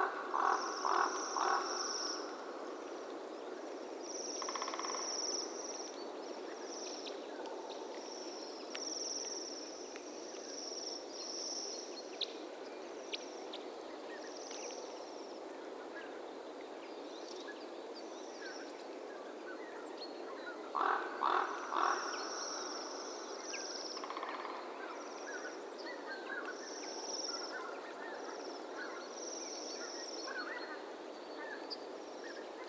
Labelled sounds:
Bohemian Waxwing (Bombycilla garrulus)